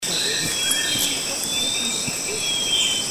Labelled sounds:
Grey-headed Nigrita (Nigrita canicapillus)
- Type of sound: song
- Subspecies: emiliae
- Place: Aboabo, Kakum National Park, Ghana
- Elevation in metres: 100
- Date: 2010-03-04
- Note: Mournful three part whistle